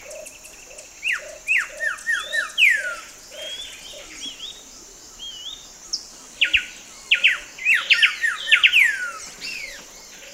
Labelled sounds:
Blue-grey Saltator (Saltator coerulescens)
- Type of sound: song